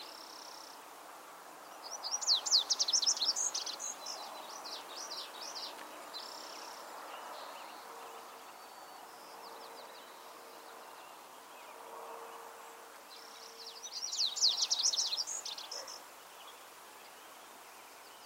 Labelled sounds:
Lazuli Bunting (Passerina amoena)
- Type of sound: song
- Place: Private Property near Chehalis, Lewis County, Washington, United States
- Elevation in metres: 120
- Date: 2015-05-31 20:39
- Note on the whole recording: One pure, brightly-plumaged male singing from a low power line about 4-5 meters off the ground, photographs taken. Power lines were built over a prominent hill with a stream running below and to the right of the singing bird. Clear-cut field behind the bird, pastureland in front, with a few scattered deciduous trees. This individual had been singing from the very top dead twigs of a 13-18 meter lone deciduous tree between the clear-cut and the pastures. It left the tree twice while I was watching it, but returned several minutes later and continued singing each time. It then flew to the power line above and in front of me, and I began recording 10 meters away from it. Weather conditions: the sun had just set, a few scattered high clouds, no wind, warm temperatures. This individual had been seen drinking/bathing in a small stream several hours previously far away from its preferred singing perch, across the pastures. No other individuals have been located in this area. Heavy interference at end of recording caused by the power lines. Oh, and the “screams” after 1:00 were from goats/sheep